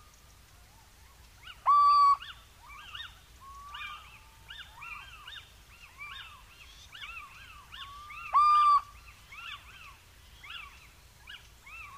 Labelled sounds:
Little Owl (Athene noctua)